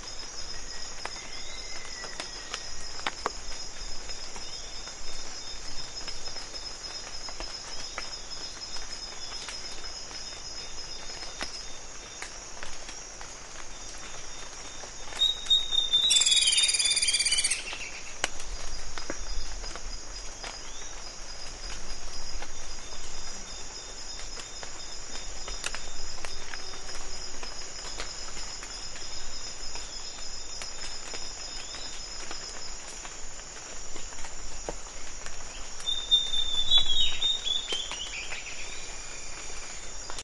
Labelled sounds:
Southern Chestnut-tailed Antbird (Sciaphylax hemimelaena)